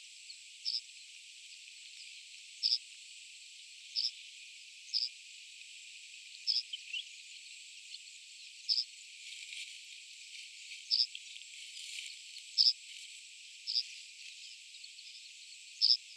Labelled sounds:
Malindi Pipit (Anthus melindae)
- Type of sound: call
- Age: adult
- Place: Gede (near Arabuko), Malindi, Kilifi County, Kenya
- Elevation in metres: 50
- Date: 2022-04-21 11:30
- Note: calls of an adult bird on the ground, seen well from close distance, photos available